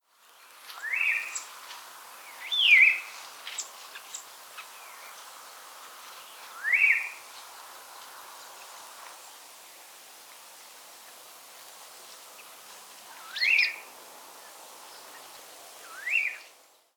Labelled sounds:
Chestnut-crowned Laughingthrush (Trochalopteron erythrocephalum)
- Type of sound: song
- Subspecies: kali
- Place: Mount Pulchowki, central region, Nepal
- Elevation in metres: 2200
- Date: 1986-12-28 12:30